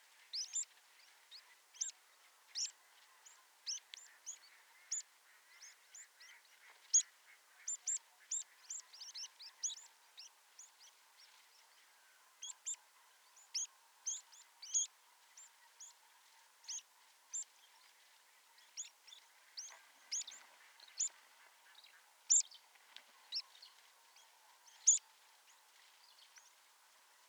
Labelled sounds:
European Rock Pipit (Anthus petrosus)
- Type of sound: flight call